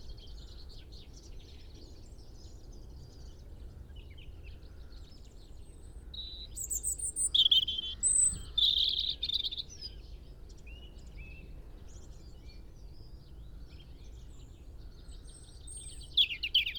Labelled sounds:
European Robin (Erithacus rubecula)
- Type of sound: song